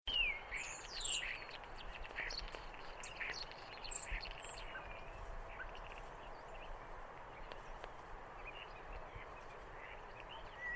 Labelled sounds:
Common Starling (Sturnus vulgaris)
- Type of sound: imitation, song
- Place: Estuário do Cávado (near Fão), Esposende, Braga, Portugal
- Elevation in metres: 0
- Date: 2016-01-16 16:50